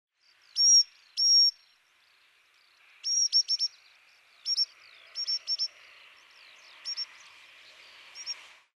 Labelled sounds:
Robin Accentor (Prunella rubeculoides)
- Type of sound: call
- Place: Mountains SW of Koko Nor, Qinghai, China
- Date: 2019-07-10 08:30
- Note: Calls, at the end in flight